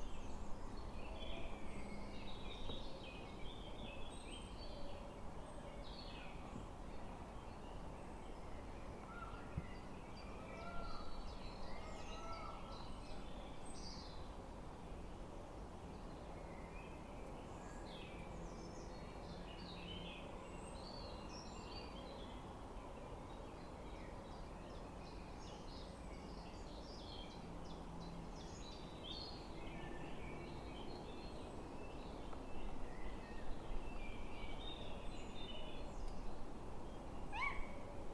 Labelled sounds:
Northern Goshawk (Accipiter gentilis)
- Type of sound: call